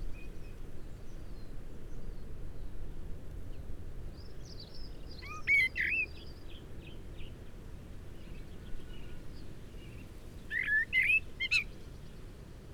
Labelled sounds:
Common Blackbird (Turdus merula)
- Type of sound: song